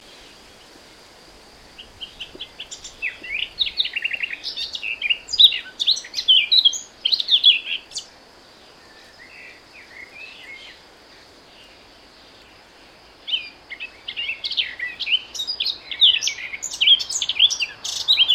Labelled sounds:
Eurasian Blackcap (Sylvia atricapilla)
- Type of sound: song
- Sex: male
- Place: Béruges, Vienne, Nouvelle-Aquitaine, France
- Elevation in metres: 140
- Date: 2019-05-12 17:00
- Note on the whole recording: Same bird as XC479468